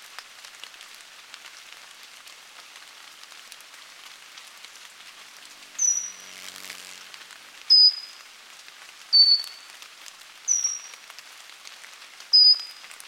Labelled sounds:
Pygmy Cupwing (Pnoepyga pusilla)
- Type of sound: song